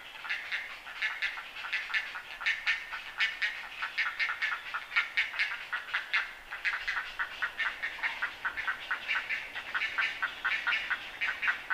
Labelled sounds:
Great Blue Heron (Ardea herodias)
- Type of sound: begging call